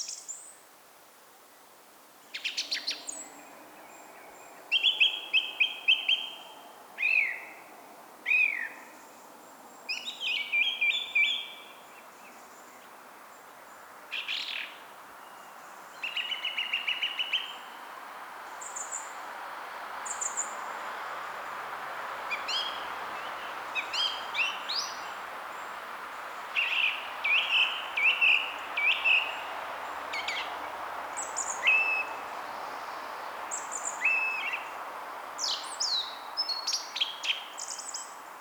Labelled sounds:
Song Thrush (Turdus philomelos)
- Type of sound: song